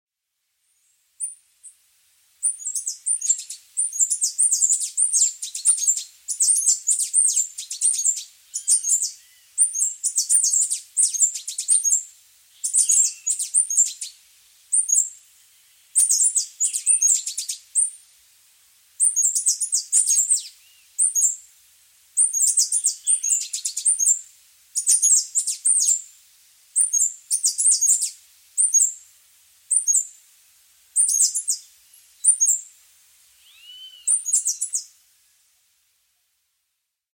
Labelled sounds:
Bicolored Conebill (Conirostrum bicolor)
- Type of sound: song
- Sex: male
- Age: adult
- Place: Rio de Janeiro, Rio de Janeiro, Rio de Janeiro, Brazil
- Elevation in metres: 0
- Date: 2020-09-18 08:33